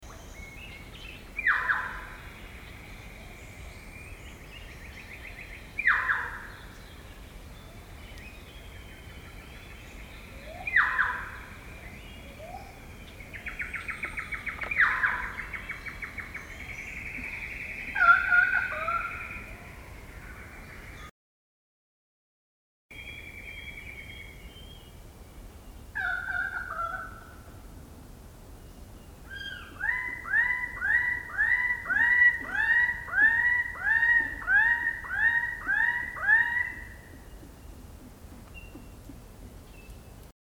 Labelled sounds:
Pied Currawong (Strepera graculina)
- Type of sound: flight call, song
- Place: Upper Horseshoe Creek, Kyogle Council, New South Wales, Australia
- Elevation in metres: 1100
- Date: 2020-05-04 06:30